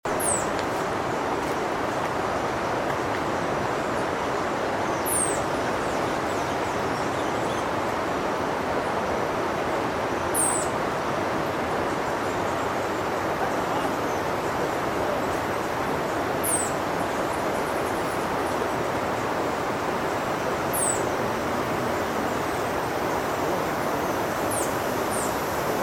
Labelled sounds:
Golden Tanager (Tangara arthus)
- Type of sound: call
- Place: Villamaría, Caldas, Colombia
- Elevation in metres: 1440
- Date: 2015-12-08 08:00